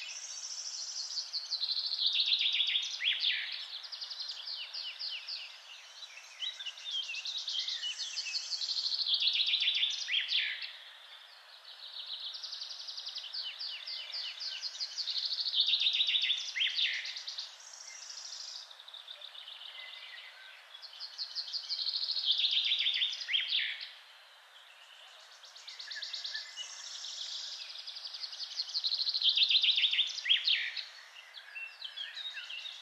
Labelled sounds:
Common Chaffinch (Fringilla coelebs)
- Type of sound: song